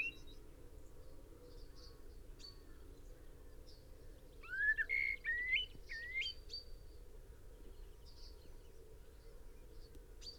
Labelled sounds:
Common Blackbird (Turdus merula)
- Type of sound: song